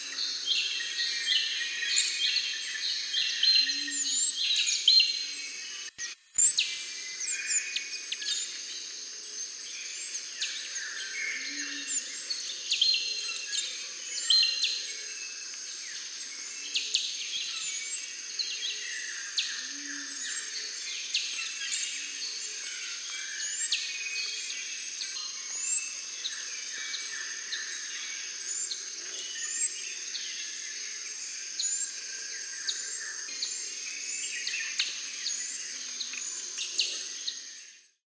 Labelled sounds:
Small Minivet (Pericrocotus cinnamomeus)